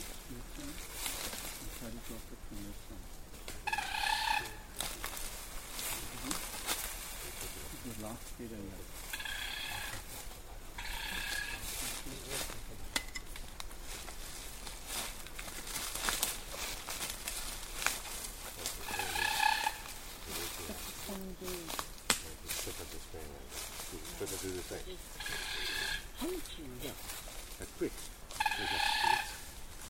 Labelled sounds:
African Broadbill (Smithornis capensis)
- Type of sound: call